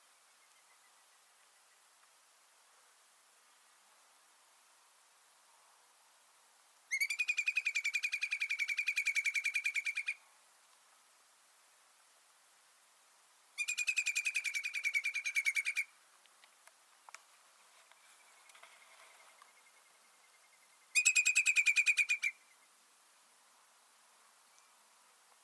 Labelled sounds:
Eurasian Whimbrel (Numenius phaeopus)